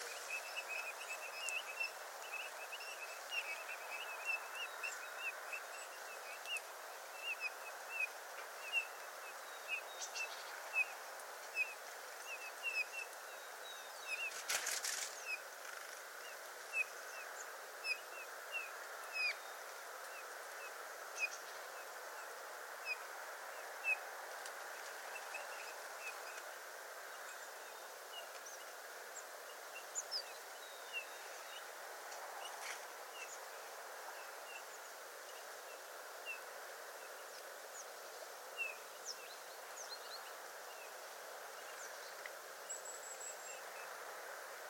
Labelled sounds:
Eurasian Bullfinch (Pyrrhula pyrrhula)
- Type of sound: call
- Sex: female, male
- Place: Straumsbukta SNI, Norway
- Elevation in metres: 10
- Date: 2015-02-15 06:30